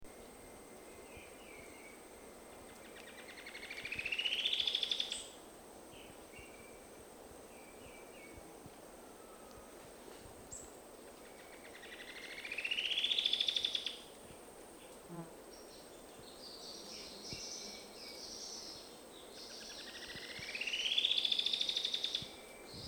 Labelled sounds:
Striped Woodcreeper (Xiphorhynchus obsoletus)
- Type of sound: song
- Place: Cristalino Jungle Lodge, MT, Brazil
- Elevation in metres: 260
- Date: 2013-09-13 09:30